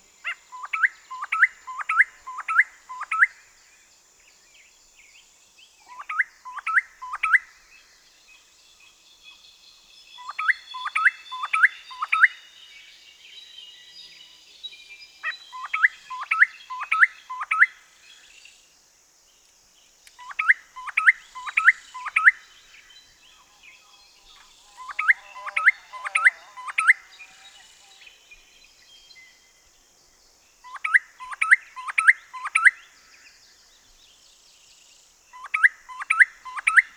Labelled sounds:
Spotted Wren (Campylorhynchus gularis)
- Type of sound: song